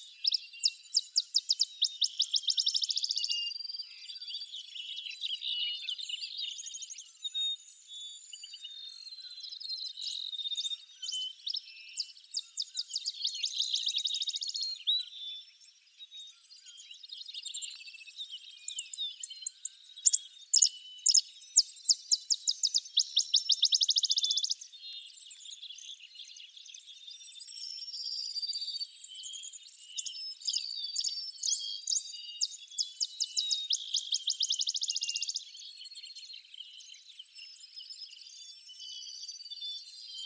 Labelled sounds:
Botteri's Sparrow (Peucaea botterii)
- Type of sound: dawn song